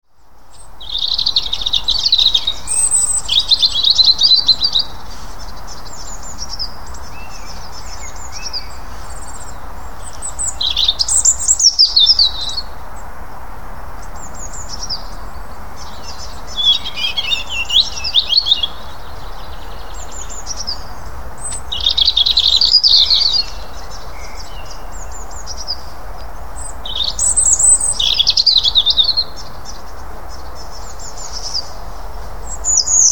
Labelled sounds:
European Robin (Erithacus rubecula)
- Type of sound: song
- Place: Heikkilä, Kirkkonummi, Uusimaa, Finland
- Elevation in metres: 40
- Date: 2014-04-08 19:28